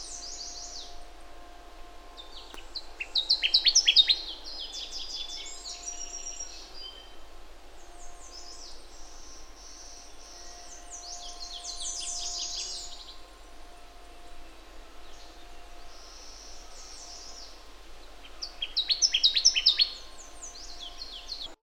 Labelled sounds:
Connecticut Warbler (Oporornis agilis)
- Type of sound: song